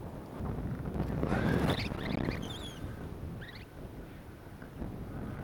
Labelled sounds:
African Crimson-winged Finch (Rhodopechys alienus)
- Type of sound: flight call
- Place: Oukaimeden, Al Haouz, Marrakesh-Safi, Morocco
- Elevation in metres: 2600
- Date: 2022-03-04 09:00